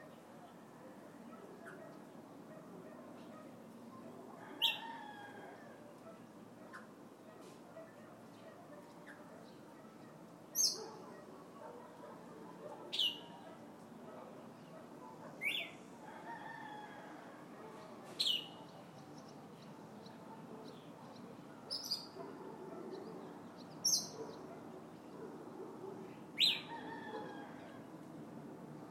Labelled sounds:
Blue Mockingbird (Melanotis caerulescens)
- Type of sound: call
- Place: Santa María Ahuacatitlán, Cuernavaca, Morelos, Mexico
- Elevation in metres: 2000
- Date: 2015-08-30 14:15
- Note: SONY PCM-M10 Recorder; built-in microphones